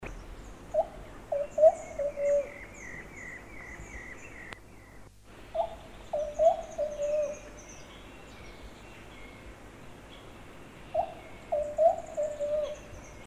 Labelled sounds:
Plumbeous Pigeon (Patagioenas plumbea)
- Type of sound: song
- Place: Fazenda caetes, nr Vargem Alta, Esperito Santo, Brazil
- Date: 2006-10-06 10:00